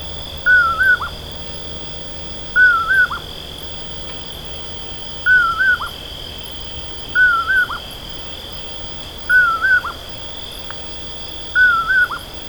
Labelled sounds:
Common Poorwill (Phalaenoptilus nuttallii)
- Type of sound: call
- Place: Santa Susana Field Laboratory, Ventura County, California, United States
- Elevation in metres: 490
- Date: 2012-09-12
- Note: The bird was vocalizing in response to playback at a range of about ten meters. I identified the bird by voice and I also saw it. The sound of a single-engine airplane is also audible